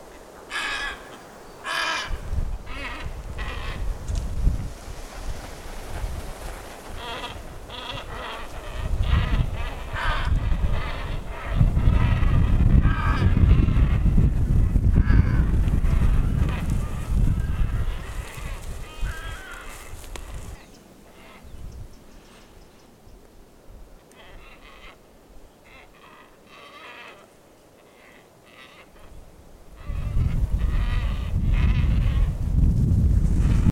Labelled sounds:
Glossy Ibis (Plegadis falcinellus)
- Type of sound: call